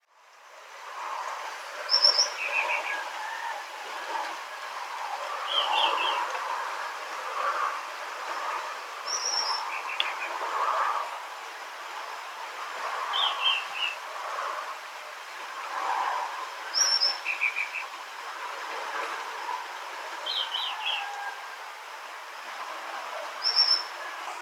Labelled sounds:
African Grey Flycatcher (Melaenornis microrhynchus)
- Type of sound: song
- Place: Care of Creation Tanzania, Dodoma, Tanzania, East Africa
- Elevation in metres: 1100
- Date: 2023-10-30 05:30
- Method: in the hand
- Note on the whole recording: A bird that started singing at around 5:00 AM in the morning and stopped at 5:30, before other birds started singing. So half an hour of constant singin. Always the same basic pattern, but with some variation in it